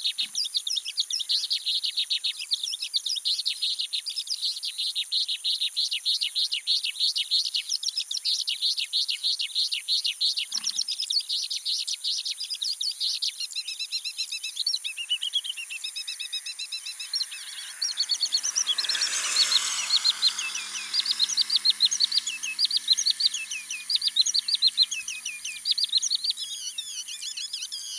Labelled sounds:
Oriental Skylark (Alauda gulgula)
- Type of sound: song